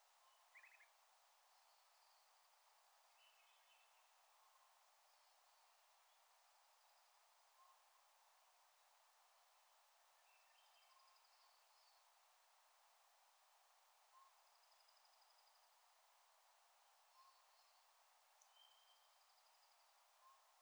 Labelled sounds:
Northern Pygmy Owl (Glaucidium californicum)
- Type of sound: song
- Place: Whitehorse, Yukon, Canada
- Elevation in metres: 850
- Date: 2021-05-28 04:45